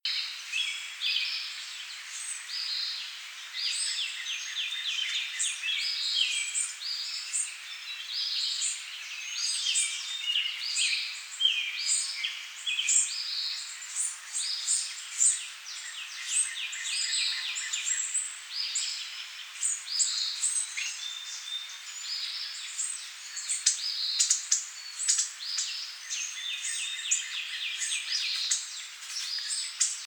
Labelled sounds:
Eastern Phoebe (Sayornis phoebe)
- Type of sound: call, song
- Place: Hendrix Habitat - Fairview, Williamson County, Tennessee, United States
- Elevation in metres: 260
- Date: 2019-05-10 10:30
- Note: Recorded with iPhone 10XS Max and processed with Audacity